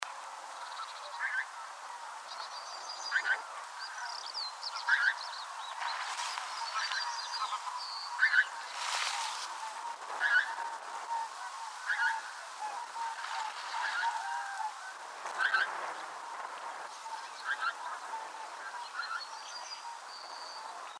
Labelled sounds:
Pink-footed Goose (Anser brachyrhynchus)
- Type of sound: flight call
- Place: Dzwonowo Fish Pounds, Western Pomerania, Poland
- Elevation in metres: 40
- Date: 2020-02-20 10:00
- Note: call of one bird in flight